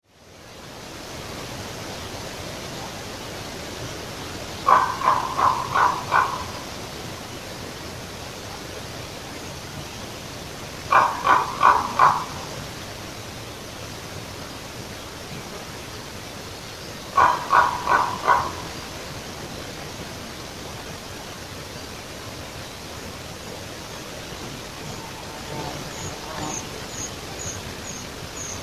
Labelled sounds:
Northern Raven (Corvus corax)
- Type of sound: call
- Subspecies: laurencei
- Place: Kozi moghili, Strelcha, Pazardzhik Province, Bulgaria
- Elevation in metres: 650
- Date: 2015-09-13 13:59